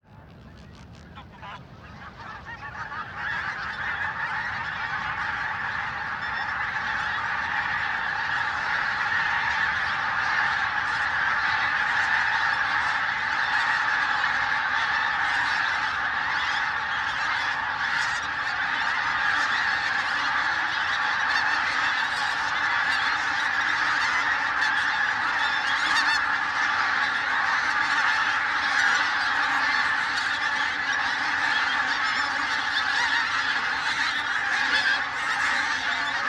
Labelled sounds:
Pink-footed Goose (Anser brachyrhynchus)
- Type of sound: flight call
- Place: Druridge Pools, Northumberland, England, United Kingdom
- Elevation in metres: 10
- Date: 2019-01-09 07:30
- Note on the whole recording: large flock taking off from roost, flying over